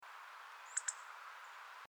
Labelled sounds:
Hawfinch (Coccothraustes coccothraustes)
- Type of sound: call
- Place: Ekolsund, Enköpings kommun, Sweden
- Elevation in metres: 10
- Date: 2021-10-25 11:00
- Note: bird sitting in bush. distance around 70m